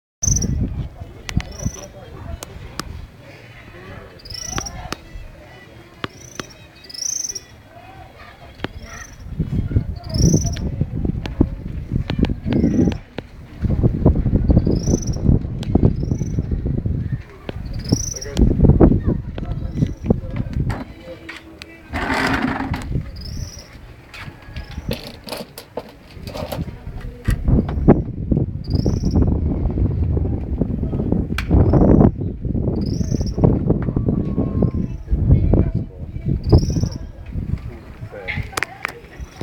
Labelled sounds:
Tropical Kingbird (Tyrannus melancholicus)
- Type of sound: song
- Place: Pão de Açúcar-Alagoas-Brasil, Brazil
- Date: 2012-02-13 0:39
- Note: O passaaro estava cantando em uma antena de recepção de internet .Pão de Açúcar-Alagoas-Brasil